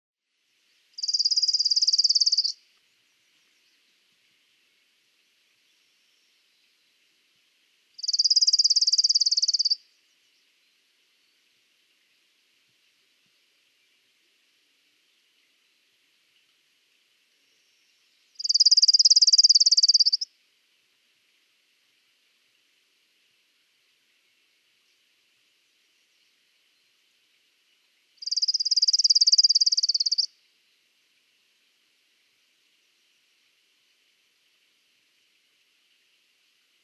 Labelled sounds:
Orange-crowned Warbler (Leiothlypis celata)
- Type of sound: song
- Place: Crow Creek road, Anchorage, Alaska, United States
- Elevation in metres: 90
- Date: 2016-06-03 10:30